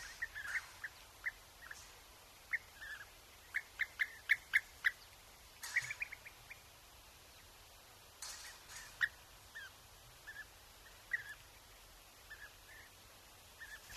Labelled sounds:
European Bee-eater (Merops apiaster)